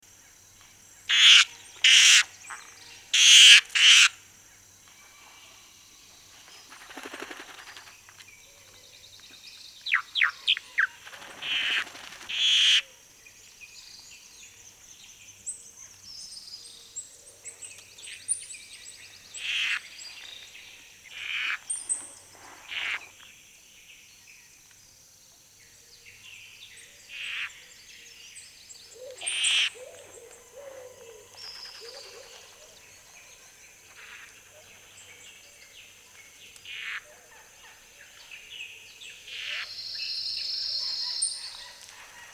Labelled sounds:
Bahama Mockingbird (Mimus gundlachii)
- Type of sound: call
- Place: The Y, South Abaco, Bahamas
- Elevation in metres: 10
- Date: 2016-05-19 08:45
- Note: calls from a pair of birds moving at mid-height in tall, fairly open pine forest. These calls apparently given due to my presence, though I didn't see any nest or young birds